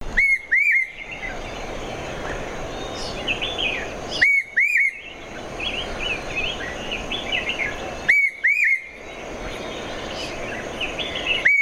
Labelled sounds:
Large Hawk-Cuckoo (Hierococcyx sparverioides)
- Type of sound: song
- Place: Ta Tit Yan, Tai Po, Hong Kong, China
- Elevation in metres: 260
- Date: 2017-05-02 08:30